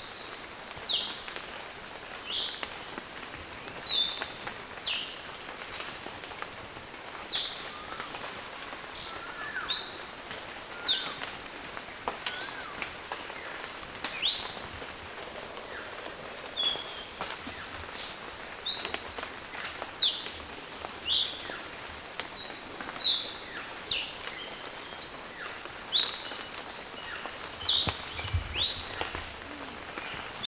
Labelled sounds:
Philippine Leaf Warbler (Phylloscopus olivaceus)
- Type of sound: call